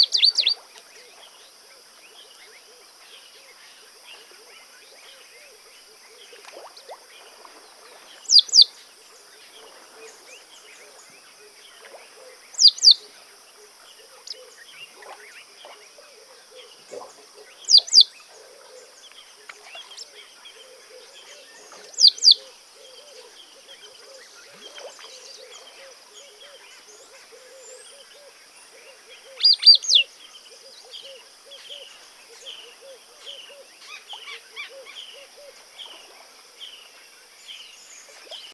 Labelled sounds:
African Pied Wagtail (Motacilla aguimp)
- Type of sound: call